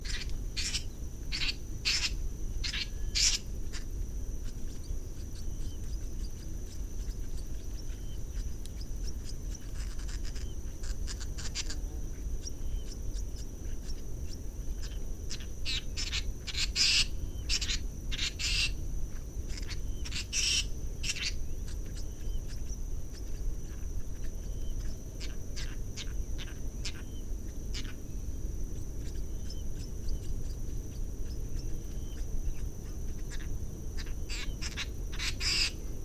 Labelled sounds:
Band-backed Wren (Campylorhynchus zonatus)
- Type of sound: call, song
- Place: Minatitlan, refineria de SAnta Alejandrina, Veracruz, Mexico
- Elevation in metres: 40
- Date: 2015-05-26 07:30
- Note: noise of turbine in background